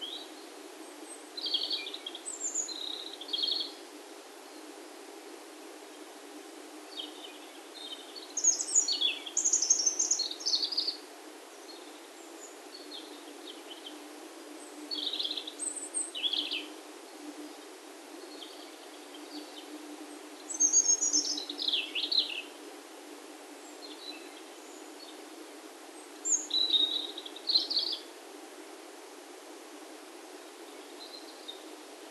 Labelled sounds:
European Robin (Erithacus rubecula)
- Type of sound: song